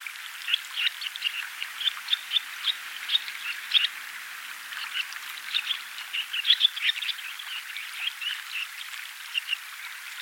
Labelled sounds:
Purple Sandpiper (Calidris maritima)
- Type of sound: call
- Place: Hotellneset, Longyearbyen, Norway
- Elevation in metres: 10
- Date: 2012-08-12 14:00